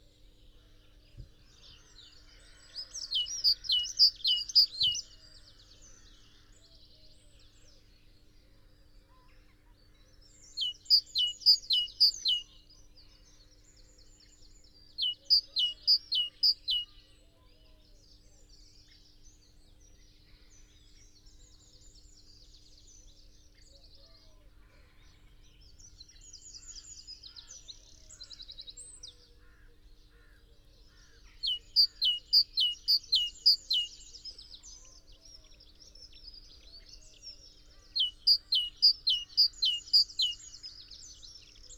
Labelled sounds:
Great Tit (Parus major)